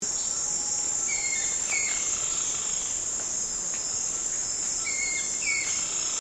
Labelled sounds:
Eastern Woodhaunter (Automolus subulatus)
- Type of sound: song
- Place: Shiripuno Amazon Lodge, Huaorani reserve, border of Orellana and Pasta, Ecuador
- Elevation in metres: 230
- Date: 0000-10-12 10:20